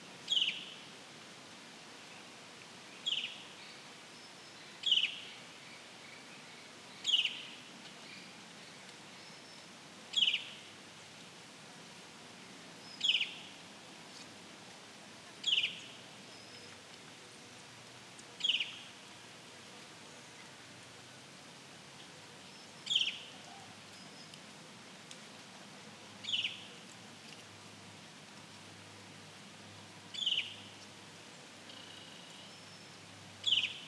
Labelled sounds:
Boat-billed Flycatcher (Megarynchus pitangua)
- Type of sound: call